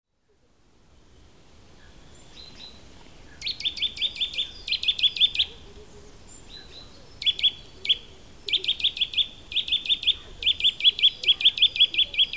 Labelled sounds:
Eurasian Nuthatch (Sitta europaea)
- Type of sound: song
- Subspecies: caesia
- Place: Enemærket, Ravnsø, Skanderborg Municipality, Central Denmark Region, Denmark
- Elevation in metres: 20
- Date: 2001-04-22 09:00